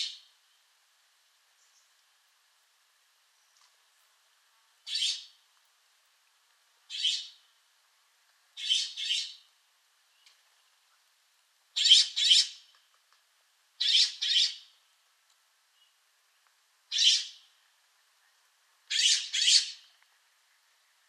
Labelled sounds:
Woodhouse's Scrub Jay (Aphelocoma woodhouseii)